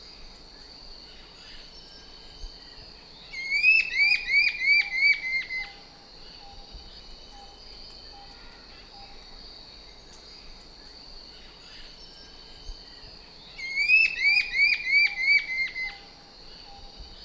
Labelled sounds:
Curve-billed Scythebill (Campylorhamphus procurvoides)
- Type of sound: song
- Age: adult
- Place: FLONA de Carajás, Parauapebas-PA, Pará, Brazil
- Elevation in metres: 700
- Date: 2018-07-01 08:23